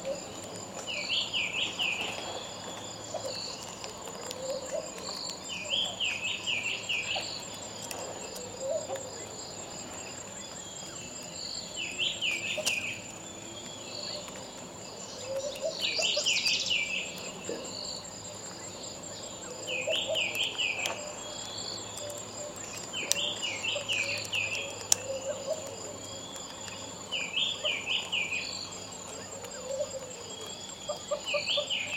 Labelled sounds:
White-browed Scrub Robin (Cercotrichas leucophrys)
- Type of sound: call